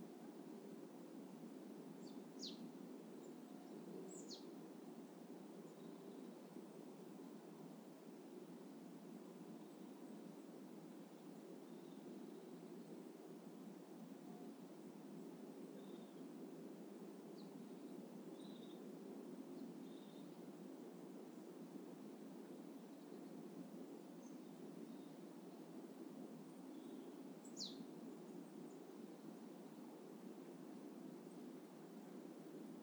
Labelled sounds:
Marsh Tit (Poecile palustris)